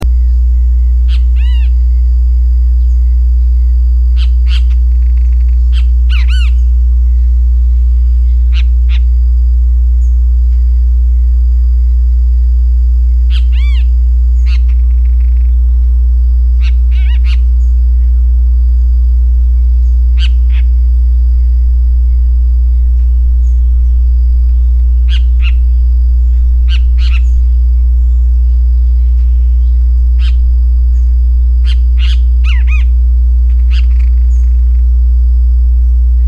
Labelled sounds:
Great Kiskadee (Pitangus sulphuratus)
- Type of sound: call
- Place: Oaxaca, Mexico
- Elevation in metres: 90
- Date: 2013-04-06 09:00